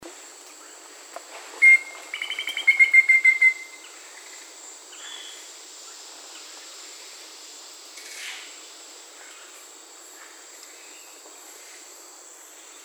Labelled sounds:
Black-faced Antthrush (Formicarius analis)
- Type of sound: song
- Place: Yasuni NP at Parakeet Lick, Orellana, Ecuador
- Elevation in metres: 250
- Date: 2009-02-23 12:05